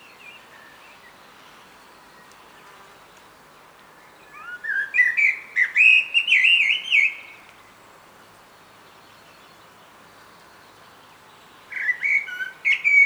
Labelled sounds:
Common Blackbird (Turdus merula)
- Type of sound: song